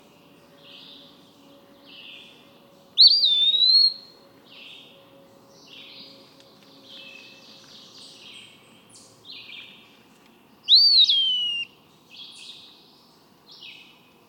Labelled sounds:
Eastern Wood Pewee (Contopus virens)
- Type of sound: song
- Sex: male
- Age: adult
- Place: Lancy Brook Wetlands Brookline / Mason, Hillsborough County, New Hampshire, United States
- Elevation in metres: 110
- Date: 2021-05-24 06:30